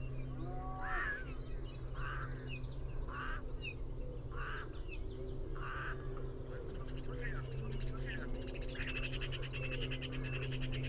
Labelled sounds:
Common Starling (Sturnus vulgaris)